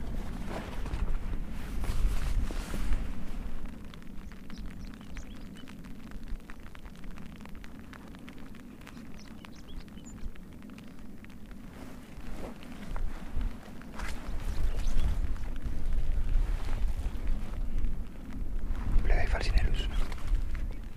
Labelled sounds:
Hellmayr's Pipit (Anthus hellmayri)
- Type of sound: song